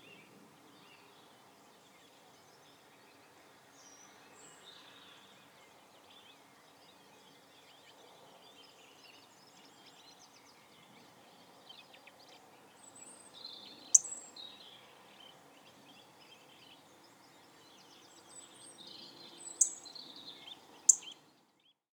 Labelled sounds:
European Robin (Erithacus rubecula)
- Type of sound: call